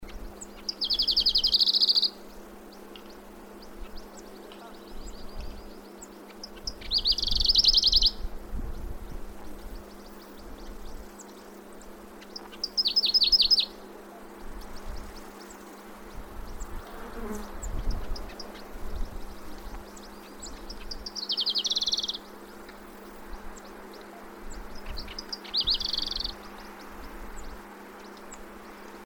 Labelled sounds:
Yellow-streaked Warbler (Phylloscopus armandii)
- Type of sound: song
- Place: Lingshan Scenic Area, Beijing, China
- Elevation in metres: 1500
- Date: 2022-06-24 17:30